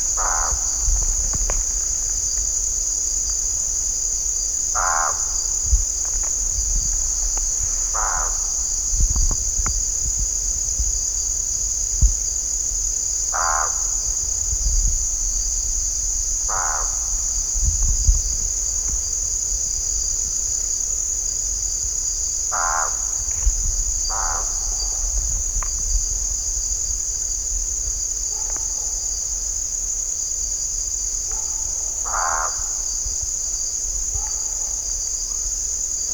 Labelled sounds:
Moluccan Scops Owl (Otus magicus)
- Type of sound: call